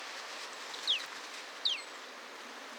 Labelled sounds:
Lapland Longspur (Calcarius lapponicus)
- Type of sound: flight call
- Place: Île-de-Sein, Finistère, Bretagne, France
- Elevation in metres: 0
- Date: 2021-09-20 08:00